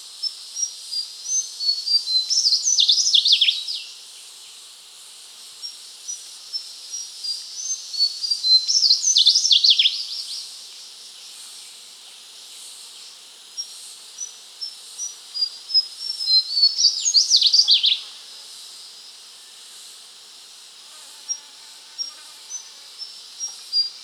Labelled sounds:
Slaty-bellied Tesia (Tesia olivea)
- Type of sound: song